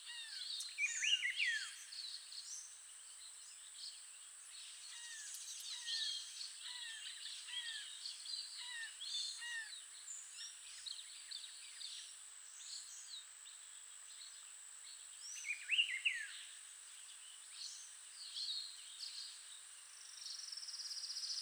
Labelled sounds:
Rufous-browed Peppershrike (Cyclarhis gujanensis)
- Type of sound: song
- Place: La Nueva Esperanza, San Juan Bautista Valle Nacional, Oaxaca, Mexico
- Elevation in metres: 550
- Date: 2024-04-13 15:59